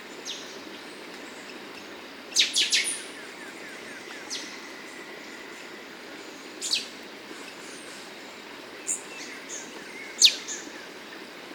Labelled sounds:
Buffy-fronted Seedeater (Sporophila frontalis)